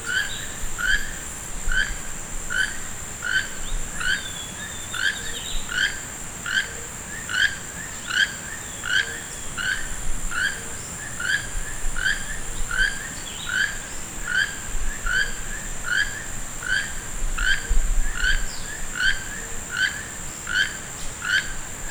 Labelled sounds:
Keel-billed Toucan (Ramphastos sulfuratus)
- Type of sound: song